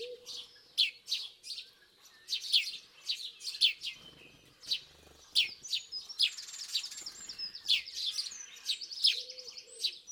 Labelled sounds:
Eurasian Tree Sparrow (Passer montanus)
- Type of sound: call